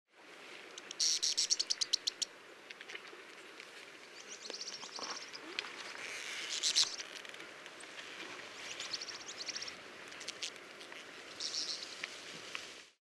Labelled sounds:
Plain-mantled Tit-Spinetail (Leptasthenura aegithaloides)
- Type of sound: call
- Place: Embalse El Yeso, Región Metropolitana, Chile
- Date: 2018-11-29 14:00